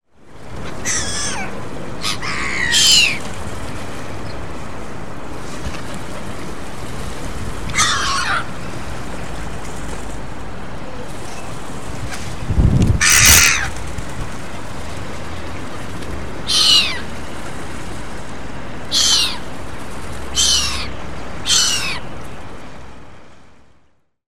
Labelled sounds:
Black-headed Gull (Chroicocephalus ridibundus)
- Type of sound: call
- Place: Genova, Città Metropolitana di Genova, Liguria, Italy
- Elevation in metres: 0
- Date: 2021-01-09 14:59
- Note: Feeding calls of a flock, recorded using Wildlife Acoustics SM-mini